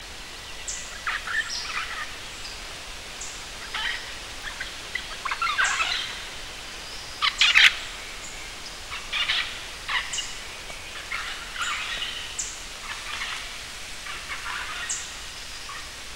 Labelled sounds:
Northern Mealy Amazon (Amazona guatemalae)
- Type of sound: call
- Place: Bonampak, Chiapas, Mexico
- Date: 2003-04-10 08:30
- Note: ID certainty 100%. (Archiv. tape 163 side B track 25 seq. A)